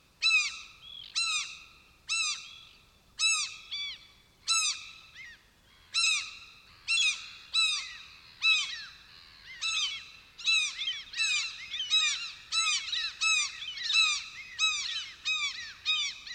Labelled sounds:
Common Gull (Larus canus)